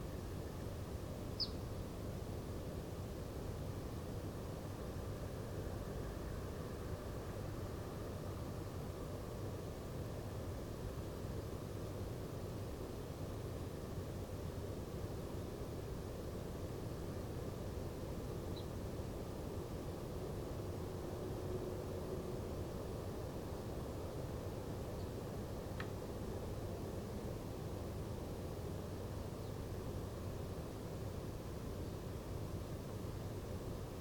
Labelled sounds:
Ortolan Bunting (Emberiza hortulana)
- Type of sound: call, flight call, nocturnal flight call
- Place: Arrondissement de Caen (near Feuguerolles-Bully), Calvados, Normandie, France
- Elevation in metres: 60
- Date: 2022-09-22 03:07